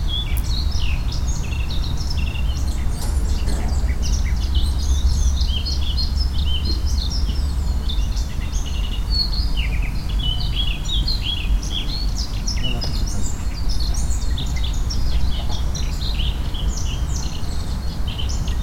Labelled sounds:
Eurasian Blackcap (Sylvia atricapilla)
- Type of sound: song